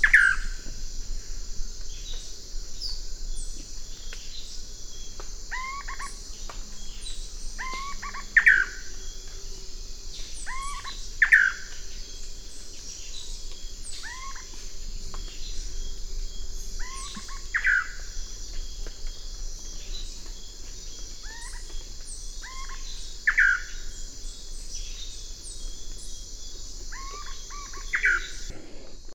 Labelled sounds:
Blue-backed Manakin (Chiroxiphia pareola)
- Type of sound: song